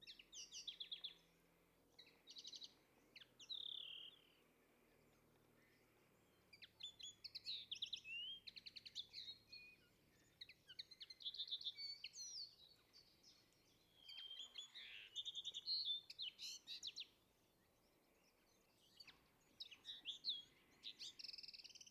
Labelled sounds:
Common Linnet (Linaria cannabina)
- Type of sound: song